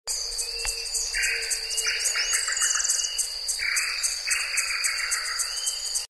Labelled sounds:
Tataupa Tinamou (Crypturellus tataupa)
- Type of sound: short call
- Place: PROCOSARA, PN San Rafael, Paraguay
- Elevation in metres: 300
- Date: 2007-03-22
- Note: Two birds answering each other